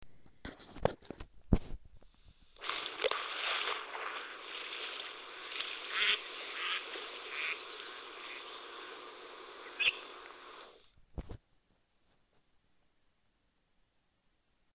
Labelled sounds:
Yellow-billed Duck (Anas undulata)
- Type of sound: alarm call
- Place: Langvlei, Southern Cape, South Africa
- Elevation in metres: 55
- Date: 2011-04-05